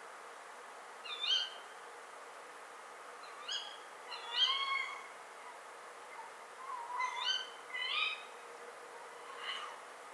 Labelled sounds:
Tawny Owl (Strix aluco)